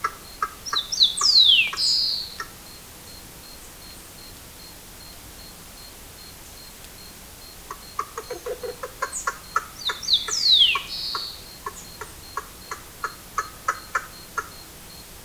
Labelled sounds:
Andean Motmot (Momotus aequatorialis)
- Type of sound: call